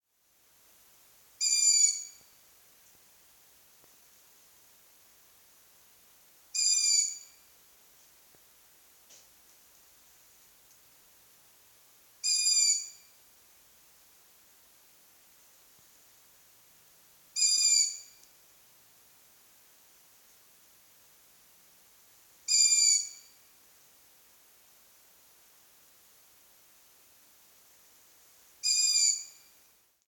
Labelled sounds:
Long-eared Owl (Asio otus)
- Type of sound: begging call, hatchling or nestling
- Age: nestling
- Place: Ennesbo, Vimmerby Municipality, Kalmar län, Sweden
- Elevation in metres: 150
- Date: 2021-05-29 23:10